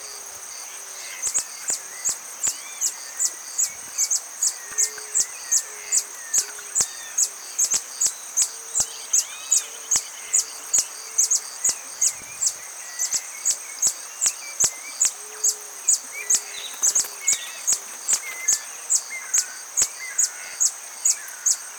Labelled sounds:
Planalto Hermit (Phaethornis pretrei)
- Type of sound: song
- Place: Estrada boiadeira, Tuneiras do Oeste., Brazil
- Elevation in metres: 500
- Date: 2013-10-20 16:30